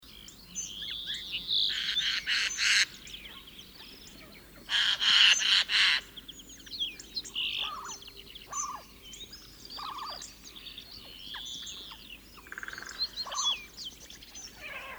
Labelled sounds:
Eurasian Jay (Garrulus glandarius)
- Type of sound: call, song
- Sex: female, male
- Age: adult
- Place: Helgøya, Ringsaker, Hedmark, Norway
- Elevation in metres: 280
- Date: 2022-04-12 12:33